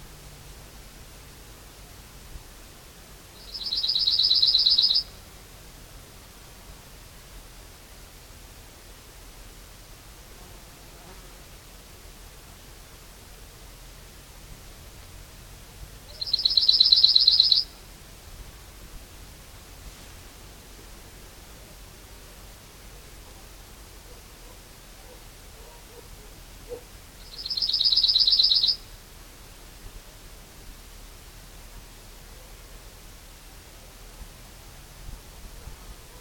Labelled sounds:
Cirl Bunting (Emberiza cirlus)
- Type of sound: song